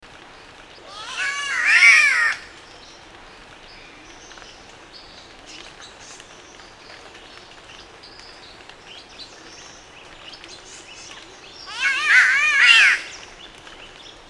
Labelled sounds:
Spotted Catbird (Ailuroedus maculosus)
- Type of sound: song
- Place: Mt. Lewis, Julatten, Queensland, Australia
- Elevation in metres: 1000
- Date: 2015-12-29 06:20